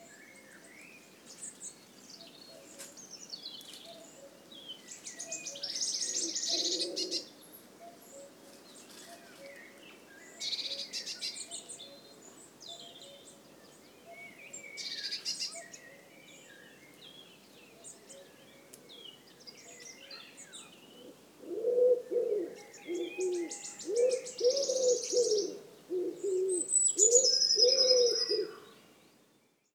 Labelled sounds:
Common Wood Pigeon (Columba palumbus)
- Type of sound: song